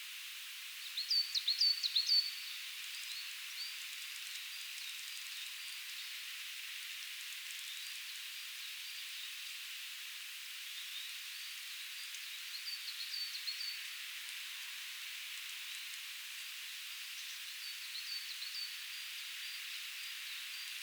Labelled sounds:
Coal Tit (Periparus ater)
- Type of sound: song